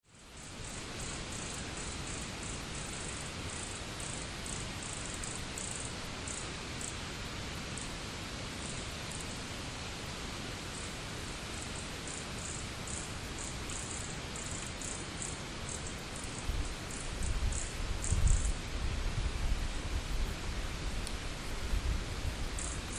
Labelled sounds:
Gilded Sapphire (Hylocharis chrysura)
- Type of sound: song
- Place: Banhado do Maçarico region, Rio Grande, Rio Grande do Sul, Brazil
- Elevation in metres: 9
- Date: 2011-06-18 16:00
- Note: In eucalyptus stand